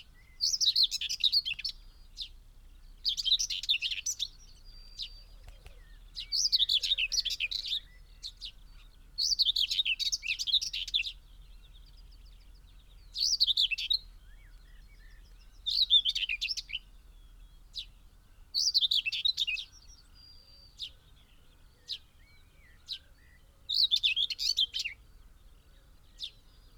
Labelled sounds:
Common Whitethroat (Curruca communis)
- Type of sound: song